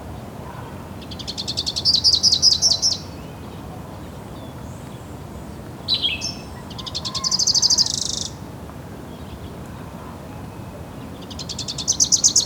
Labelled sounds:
Rufous-capped Warbler (Basileuterus rufifrons)
- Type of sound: song